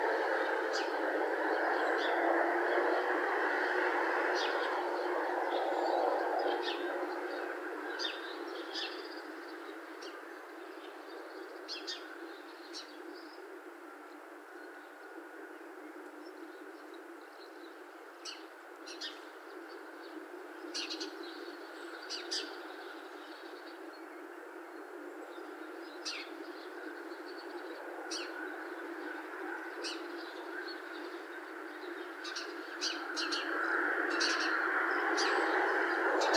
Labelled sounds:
Eurasian Tree Sparrow (Passer montanus)
- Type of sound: alarm call, call, song
- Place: Bobingen / Schwettinger -in Bayern, Germany
- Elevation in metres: 516
- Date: 2020-01-04